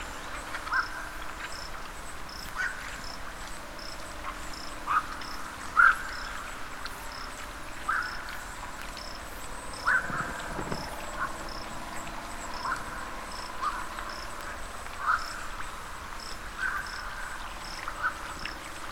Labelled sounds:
Black-crowned Night Heron (Nycticorax nycticorax)
- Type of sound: call
- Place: Morrocoy NP, Falcon, Venezuela
- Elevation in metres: 0
- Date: 2000-08-07 20:00
- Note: ID certainty 90%. (Archiv. tape 115 side B track 49 seq. B)